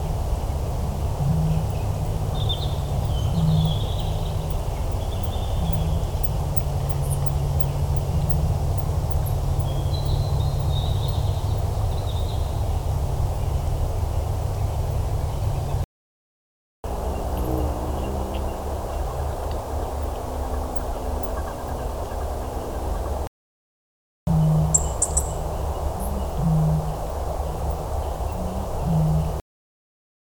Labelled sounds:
Common Noctule (Nyctalus noctula)
- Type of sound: echolocation, social call
- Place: Grystaviken, Enköping, Uppsala län, Sweden
- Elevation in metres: 0
- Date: 2021-05-21 22:18